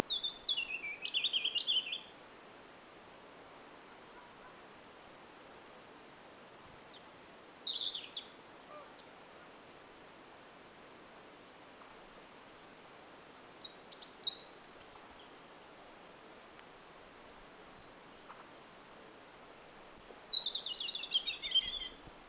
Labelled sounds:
European Robin (Erithacus rubecula)
- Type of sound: song
- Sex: male
- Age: adult
- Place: Malaryta, Malarycki rajon, Brest Region, Belarus
- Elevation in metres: 150
- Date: 2024-04-07 11:45
- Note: In the foreground European Robin? In the background unknown passerine bird